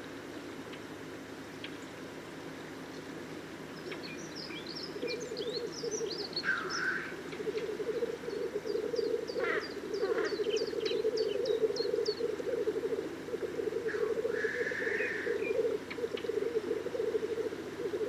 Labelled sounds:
Black Grouse (Lyrurus tetrix)